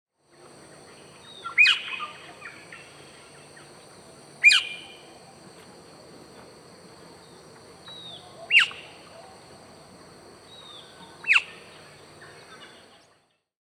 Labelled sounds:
Australasian Figbird (Sphecotheres vieilloti)
- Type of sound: call
- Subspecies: flaviventris
- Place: Julatten, Mareeba Shire, Queensland, Australia
- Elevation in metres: 460
- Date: 2020-01-15 06:30